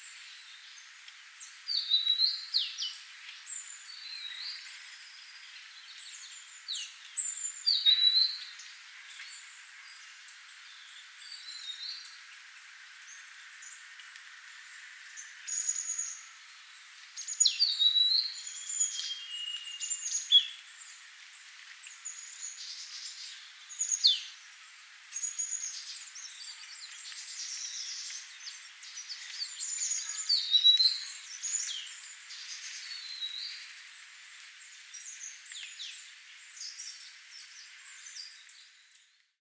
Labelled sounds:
Green-backed Tit (Parus monticolus)
- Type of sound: call